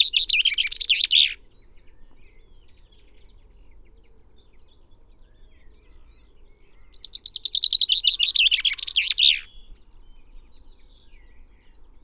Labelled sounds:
Common Chaffinch (Fringilla coelebs)